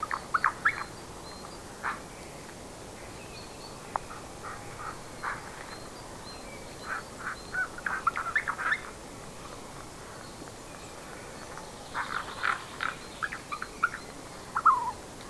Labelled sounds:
Eurasian Jay (Garrulus glandarius)
- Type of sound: imitation, song
- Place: Mörkö, Södermanland, Sweden
- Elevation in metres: 0
- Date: 2016-03-25 09:00
- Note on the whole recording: Mimicking Tawny owl (Strix aluco) 02:52.2-03:17.9, 03:26.3-04:16.2, Branta canadensis 5:08, Fieldfare (Turdus pilaris), Magpie (Pica pica) 05:10 and Lapwing (Vanellus vanellus), 04:51.7-05:22.5 In addition to the mimicry, a real Branta canadensis is heard 03:15